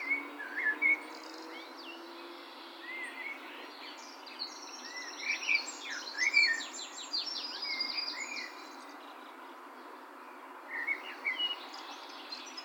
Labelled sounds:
Common Blackbird (Turdus merula)